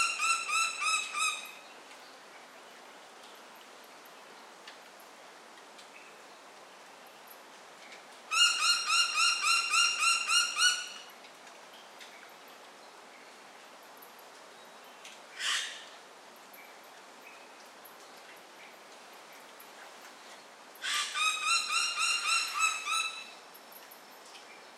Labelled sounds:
Yellow-browed Melidectes (Melidectes rufocrissalis)
- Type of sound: call?